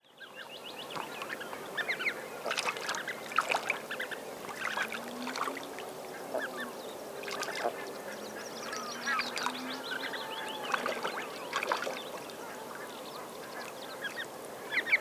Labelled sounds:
Common Eider (Somateria mollissima)
- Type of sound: call
- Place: Uutela, Helsinki, Uusimaa, Finland
- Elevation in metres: 0
- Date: 2020-05-23 06:30